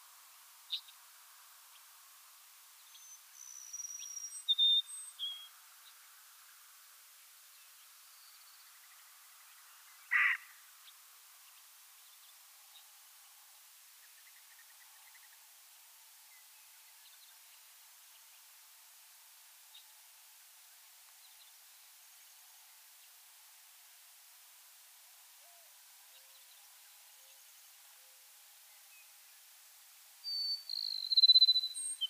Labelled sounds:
Scaled Quail (Callipepla squamata)